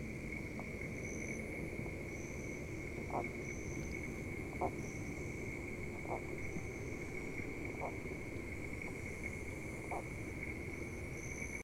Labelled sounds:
Japanese Night Heron (Gorsachius goisagi)
- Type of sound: song